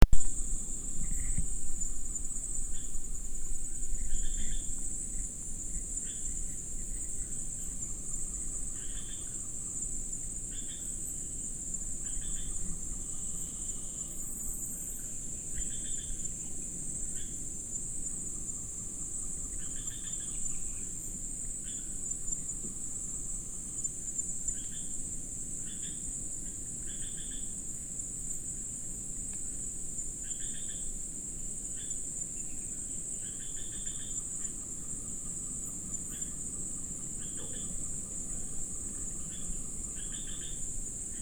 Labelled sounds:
Palau Nightjar (Caprimulgus phalaena)
- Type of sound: song
- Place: Crocodile Road, Peleliu, Palau
- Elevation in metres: 10
- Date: 2012-11-24 04:00
- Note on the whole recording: Bird singing from far inside limestone forest